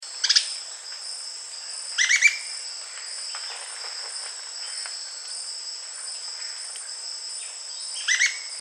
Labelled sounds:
White-chinned Woodcreeper (Dendrocincla merula)
- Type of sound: call
- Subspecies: castanoptera
- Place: Cristalino Jungle Lodge, MT, Brazil
- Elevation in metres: 250
- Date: 2009-10-05 08:30
- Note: the second vocalization type is called song in some sources